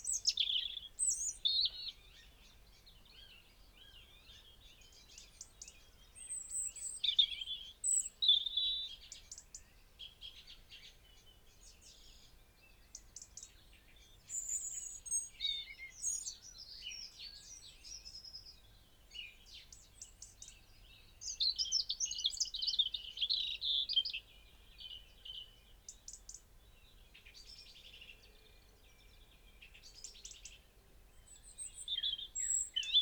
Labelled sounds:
European Robin (Erithacus rubecula)
- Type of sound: song